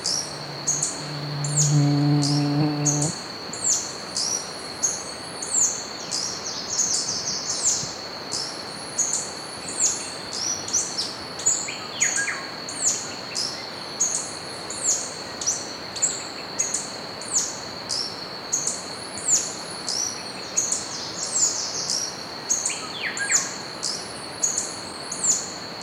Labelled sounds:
Lazuline Sabrewing (Campylopterus falcatus)
- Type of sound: song